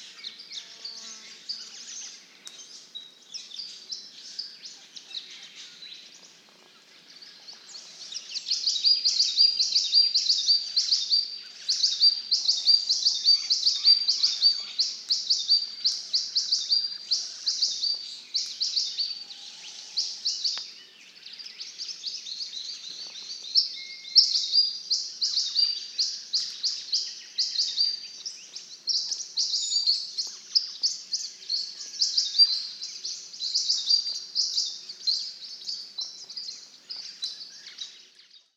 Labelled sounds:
Eastern Spinebill (Acanthorhynchus tenuirostris)